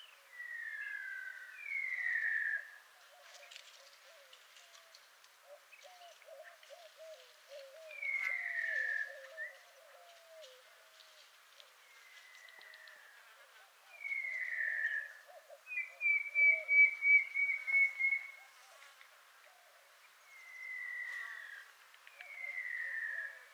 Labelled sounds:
Montezuma Quail (Cyrtonyx montezumae)
- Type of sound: duet